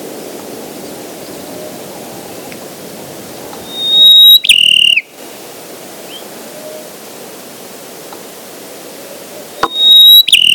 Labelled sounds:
African Rock Pipit (Anthus crenatus)
- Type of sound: song